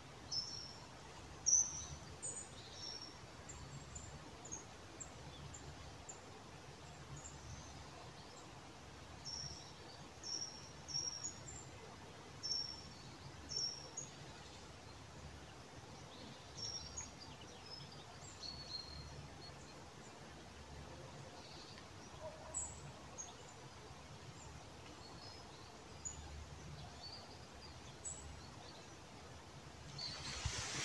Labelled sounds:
Short-toed Treecreeper (Certhia brachydactyla)
- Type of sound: call